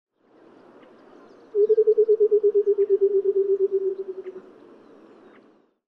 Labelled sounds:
White-browed Coucal (Centropus superciliosus)
- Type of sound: song
- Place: Chiengi area, Luapula province, Zambia
- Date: 2016-09-19 17:00